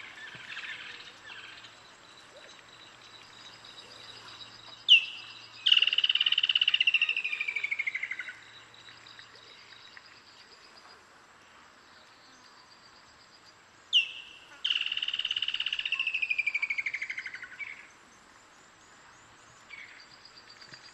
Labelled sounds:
Woodland Kingfisher (Halcyon senegalensis)